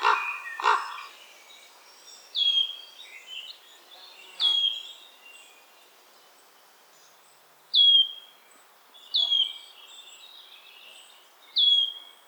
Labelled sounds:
Northern Raven (Corvus corax)
- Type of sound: song